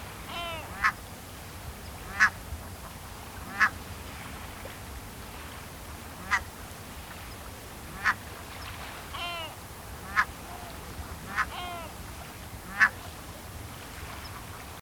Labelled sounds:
Barnacle Goose (Branta leucopsis)
- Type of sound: call